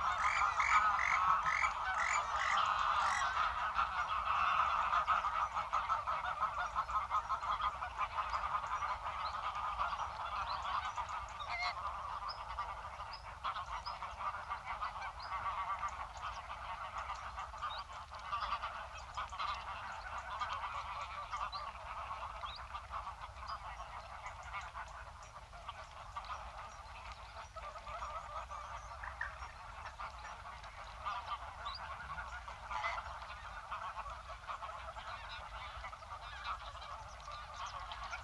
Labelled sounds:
Greylag Goose (Anser anser)